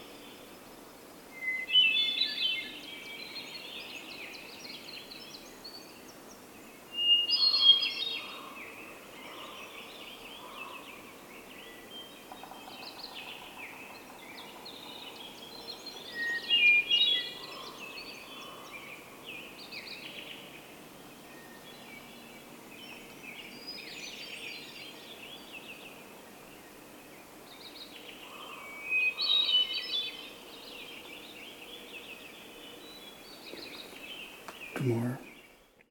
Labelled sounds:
Hermit Thrush (Catharus guttatus)